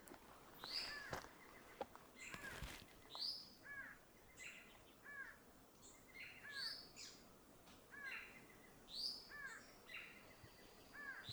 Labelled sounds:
Variable Antshrike (Thamnophilus caerulescens)
- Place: Anhembi, São Paulo, Brazil
- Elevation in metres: 550
- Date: 2021-01-02 10:00